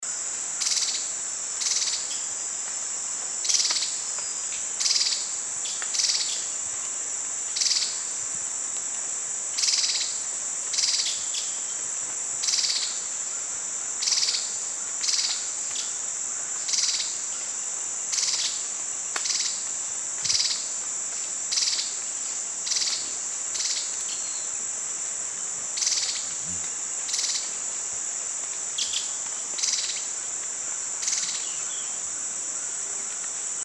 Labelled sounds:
Humaita Antbird (Myrmelastes humaythae)
- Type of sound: alarm call, call
- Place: Rio Teuini, Serginal Tupy, Pauini, Amazonas, Brazil
- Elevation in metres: 100
- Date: 2013-05-07 13:30